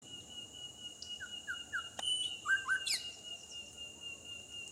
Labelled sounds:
Rufous Shrikethrush (Colluricincla rufogaster)
- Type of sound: song
- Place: Julatten, Queensland, Australia
- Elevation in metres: 420
- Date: 2014-01-12 12:42
- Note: I have close-up video of pair of birds. This recording is taken from one making a nest at Abbatoir Swamp. Also known as the Rufous Shrikethrush